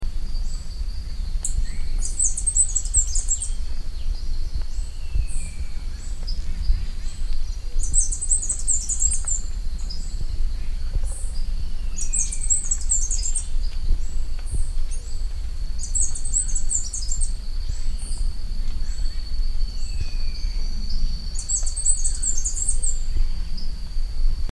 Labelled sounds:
Orange-billed Sparrow (Arremon aurantiirostris)
- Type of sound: song
- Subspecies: santarosae
- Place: Buenaventura Reserve, El Oro, Ecuador
- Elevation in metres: 1000
- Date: 2003-10-13 7:15